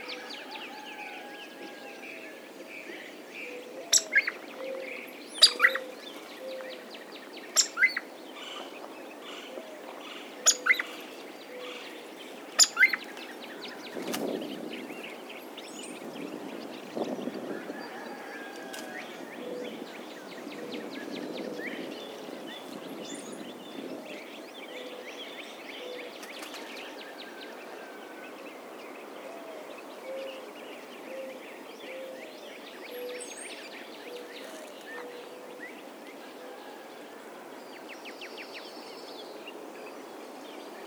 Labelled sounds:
Groove-billed Ani (Crotophaga sulcirostris)